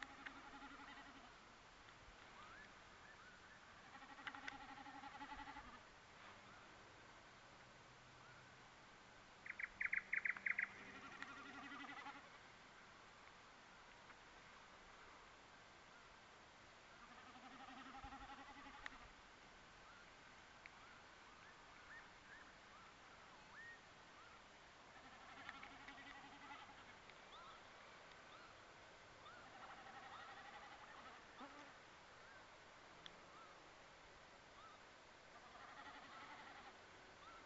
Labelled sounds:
Common Snipe (Gallinago gallinago)